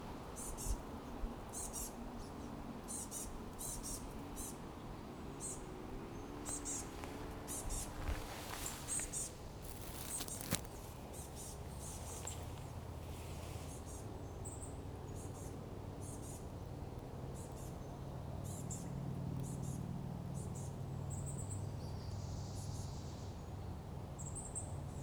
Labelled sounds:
Chestnut-backed Chickadee (Poecile rufescens)
- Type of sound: begging call
- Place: Orick, Humboldt County, California, United States
- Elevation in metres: 10
- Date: 2016-06-28 10:35